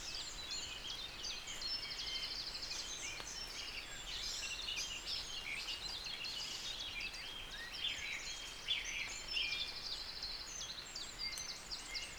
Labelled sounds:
Eurasian Wren (Troglodytes troglodytes)